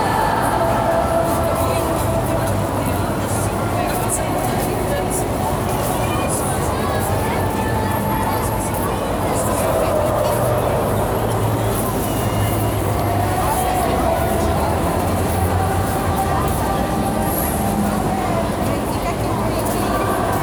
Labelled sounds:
Silver Gull (Chroicocephalus novaehollandiae)
- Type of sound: call